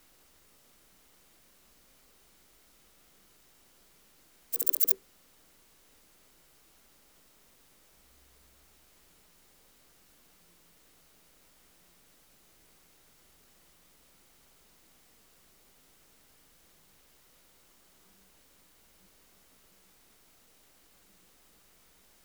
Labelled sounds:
Graceful Bush-cricket (Pachytrachis gracilis)
- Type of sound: calling song